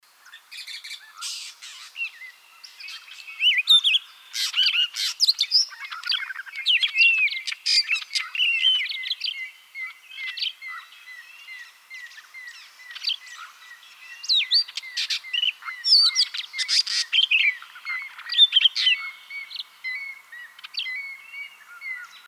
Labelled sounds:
Mocking Cliff Chat (Thamnolaea cinnamomeiventris)
- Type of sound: song
- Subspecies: subrufipennis
- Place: Baringo Cliffs, Lake Baringo, Kenya
- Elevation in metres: 1000
- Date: 2018-11-20 07:13